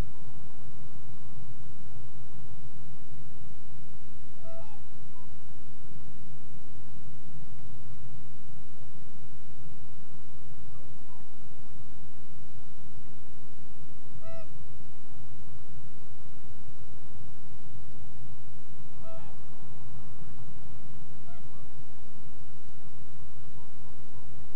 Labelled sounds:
Whooper Swan (Cygnus cygnus)
- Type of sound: nocturnal flight call